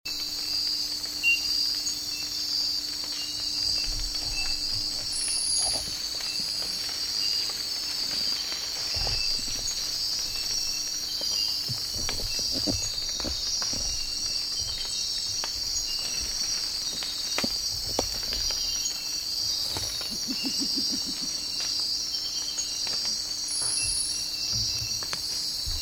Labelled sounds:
Spectacled Owl (Pulsatrix perspicillata)
- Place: PNN Chiribiquete, cunaré- Amú, Colombia
- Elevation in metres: 350
- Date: 2001-01-02